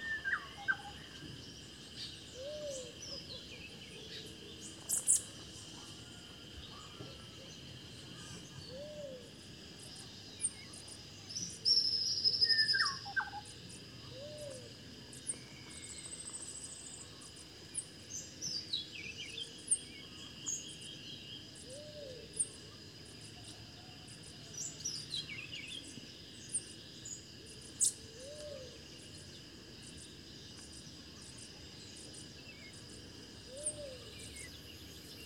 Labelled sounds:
Yellow-tufted Dacnis (Dacnis egregia)